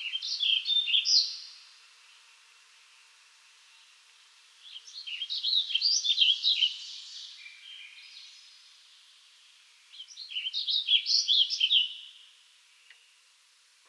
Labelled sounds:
Warbling Vireo (Vireo gilvus)
- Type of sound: song